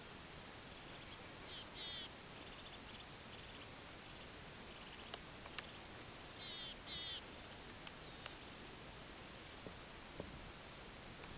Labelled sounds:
Willow Tit (Poecile montanus)
- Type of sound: call